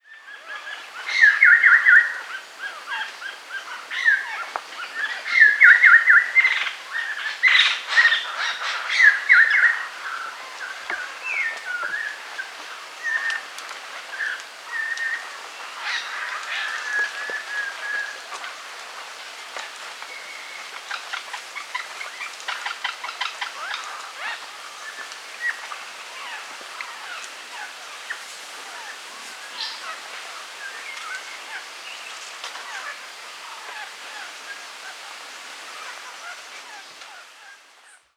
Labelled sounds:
White-crested Laughingthrush (Garrulax leucolophus)
- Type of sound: call
- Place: West end of Oktwin - Paukkhaung Road, Bago Yoma, Bago Region, Myanmar
- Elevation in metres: 240
- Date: 2020-01-09 09:51